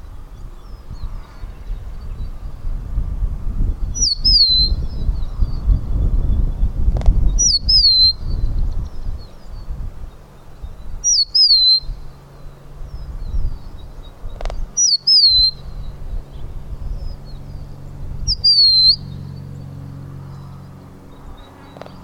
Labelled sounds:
Rufous-naped Lark (Mirafra africana)
- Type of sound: call